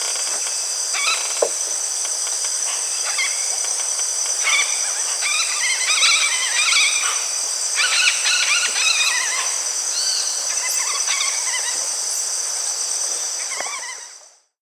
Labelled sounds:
Red-bellied Macaw (Orthopsittaca manilatus)
- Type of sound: flight call
- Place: Sani Lodge, Sucumbíos, Ecuador
- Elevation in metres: 240
- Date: 2019-05-15 16:30